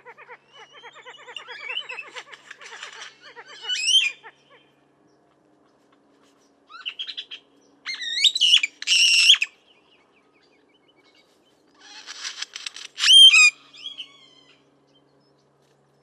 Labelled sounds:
Great-tailed Grackle (Quiscalus mexicanus)